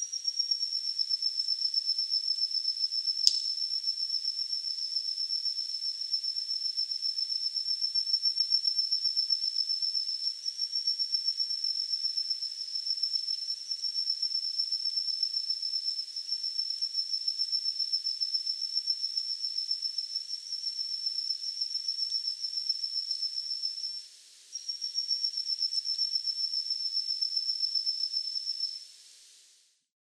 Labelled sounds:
Pennant-winged Nightjar (Caprimulgus vexillarius)
- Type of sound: song
- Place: Kabompo gorge, North-Western province, Zambia
- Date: 2019-09-17 05:20